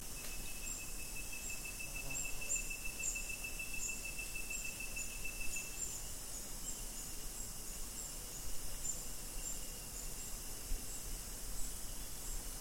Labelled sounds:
Mangrove Sunbird (Anthreptes gabonicus)
- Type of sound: call
- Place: Parc National de la Forêt de Taï, Ivory Coast
- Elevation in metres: 130
- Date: 2017-01-16 16:00
- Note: Calls coming from a family group near the Hana river. Probably begging calls